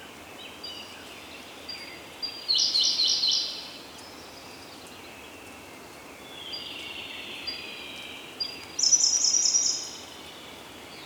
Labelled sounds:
Siberian Blue Robin (Larvivora cyane)